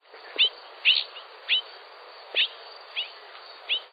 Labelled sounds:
Bobolink (Dolichonyx oryzivorus)
- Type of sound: call
- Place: Saratoga Battlefield-Neilson Farm, Saratoga Co., NY, United States
- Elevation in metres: 60
- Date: 2011-08-08 19:15
- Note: Flock of 80 birds